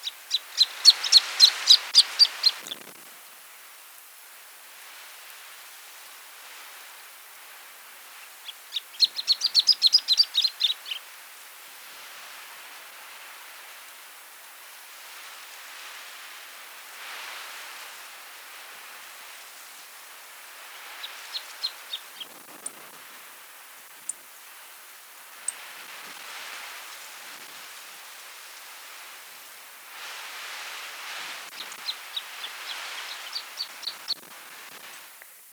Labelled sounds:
Spot-breasted Thornbird (Phacellodomus maculipectus)